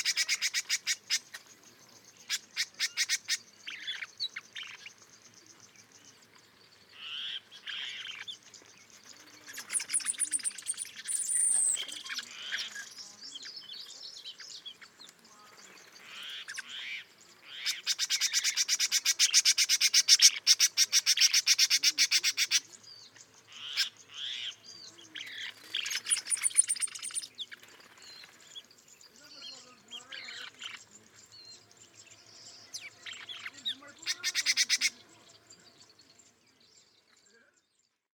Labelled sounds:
Sakalava Weaver (Ploceus sakalava)
- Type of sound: call